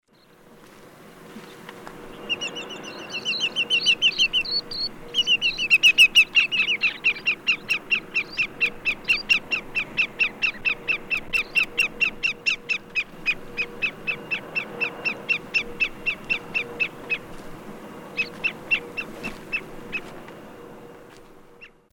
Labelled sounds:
Greater Yellowlegs (Tringa melanoleuca)
- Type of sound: alarm call
- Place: Guayas: "Ecuasal", near Salinas, Santa Elena Peninsula, Ecuador
- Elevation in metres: 10